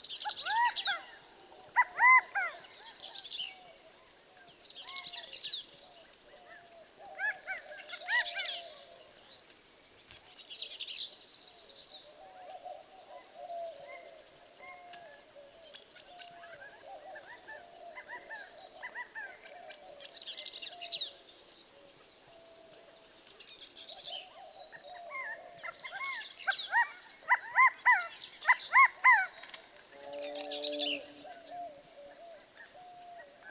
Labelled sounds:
California Quail (Callipepla californica)